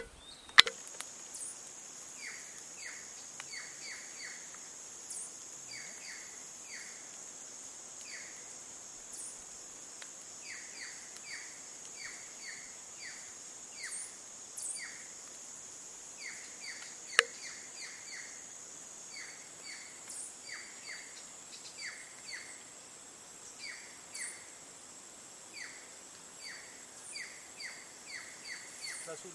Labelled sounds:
Black-chested Jay (Cyanocorax affinis)
- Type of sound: call
- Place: Vegachí, Antioquia, Colombia
- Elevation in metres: 900
- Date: 2016-03-07 08:00
- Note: One individual heard on forest interior, probably more. Recording distance was 7 meters. One sound of T.episcopus previously ID by mistake as Leptopogon superciliaris, but nothing here in this recording sounds as L.superciliaris